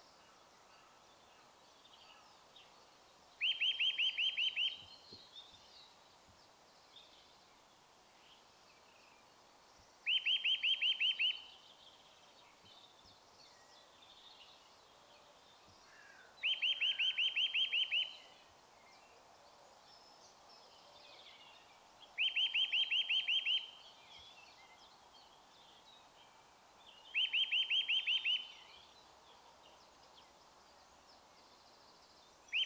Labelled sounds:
Eurasian Nuthatch (Sitta europaea)